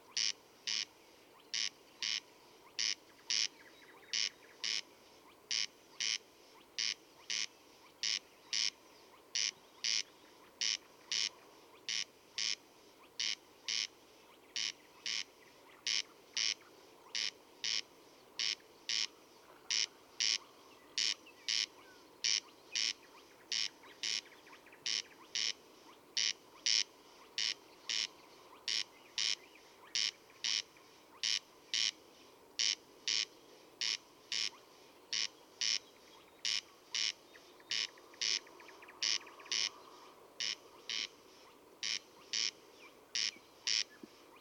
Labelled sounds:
Corn Crake (Crex crex)
- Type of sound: song